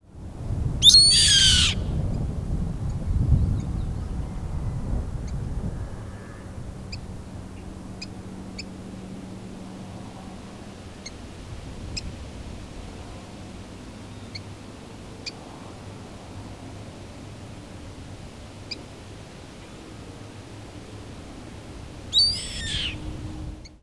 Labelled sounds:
Yellow-headed Caracara (Milvago chimachima)
- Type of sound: call, flight call
- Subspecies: chimachima
- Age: adult
- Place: Serra dos Cocais, Valinhos, São Paulo, Brazil
- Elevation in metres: 800
- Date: 2020-07-12 07:00